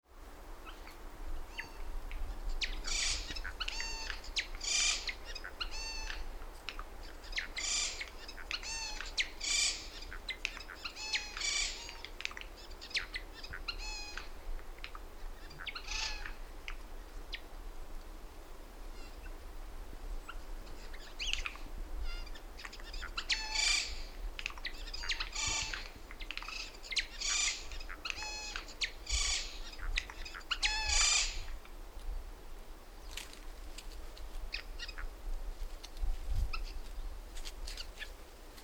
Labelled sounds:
Eurasian Jay (Garrulus glandarius)
- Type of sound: call, song
- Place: Gmina Lipowiec Kościelny, mławski, mazowieckie, Poland
- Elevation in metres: 170
- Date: 2017-02-24 11:30
- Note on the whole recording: 3 birds in the crown of a pine. Habitat: coniferous forest